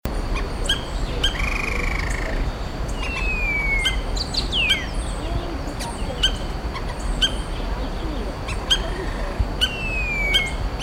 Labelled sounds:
Lineated Woodpecker (Dryocopus lineatus)
- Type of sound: alarm call
- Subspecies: fuscipennis
- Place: Pichincha: Mindo, Ecuador
- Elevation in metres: 1270
- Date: 2023-10-29 07:00
- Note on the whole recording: Gardens in village surrounded by humid forest